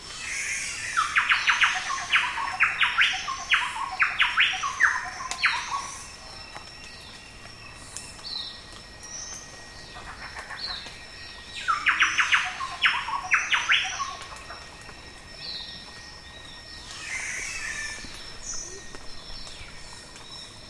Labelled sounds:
Chowchilla (Orthonyx spaldingii)
- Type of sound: song
- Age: adult
- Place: Lake Eacham, Tablelands Regional, Queensland, Australia
- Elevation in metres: 750
- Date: 2020-02-28 06:00
- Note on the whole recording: No modification. Inside forest at Chambers Wildlife Refuge